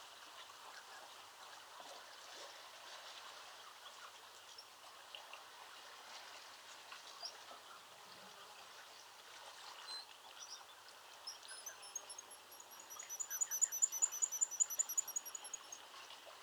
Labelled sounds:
Black Guillemot (Cepphus grylle)